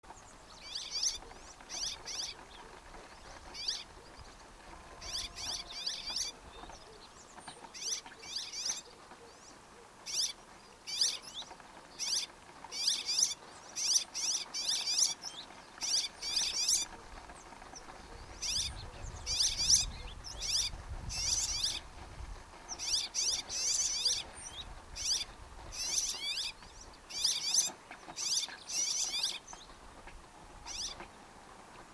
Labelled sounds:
Rock Sparrow (Petronia petronia)
- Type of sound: song
- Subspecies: exigua
- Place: Büzeyir, Lerik, Ardabil Province, Azerbaijan
- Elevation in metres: 1500
- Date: 2019-04-12 07:30